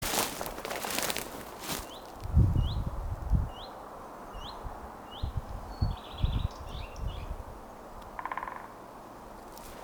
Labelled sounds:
Common Redstart (Phoenicurus phoenicurus)
- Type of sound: call, song
- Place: Surgutsky District, Khanty-Mansiyskiy avtonomnyy okrug, Russian Federation
- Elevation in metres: 70
- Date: 2018-05-25 14:30